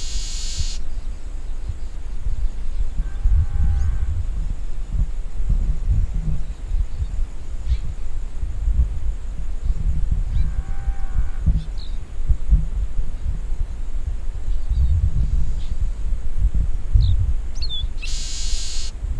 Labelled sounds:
Red-breasted Blackbird (Leistes militaris)
- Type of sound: song